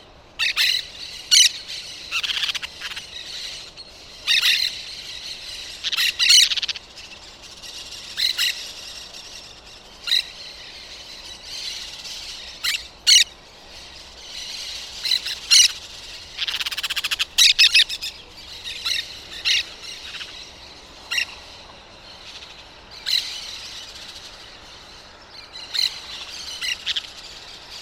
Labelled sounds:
Yellow-chevroned Parakeet (Brotogeris chiriri)
- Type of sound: call